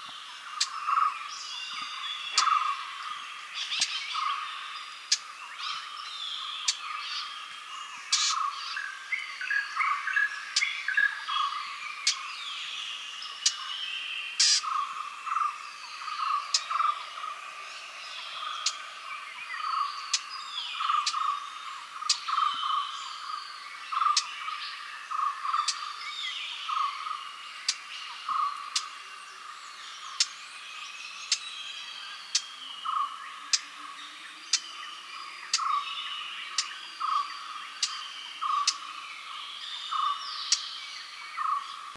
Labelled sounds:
Paddyfield Warbler (Acrocephalus agricola)
- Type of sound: call